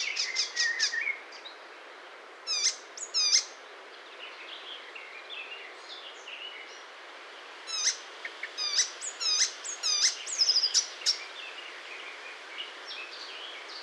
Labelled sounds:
Icterine Warbler (Hippolais icterina)